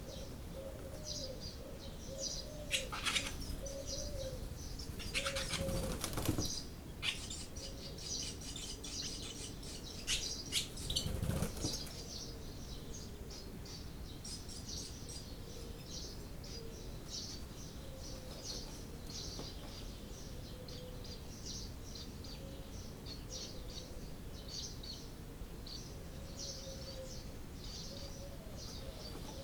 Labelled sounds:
Barn Swallow (Hirundo rustica)
- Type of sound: call
- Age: juvenile
- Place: Ryedale District (near Helperthorpe), North Yorkshire, England, United Kingdom
- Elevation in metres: 80
- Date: 2014-06-19 05:50
- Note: Swallow call ... not filtered ... LS 11 integral mics ... visiting nest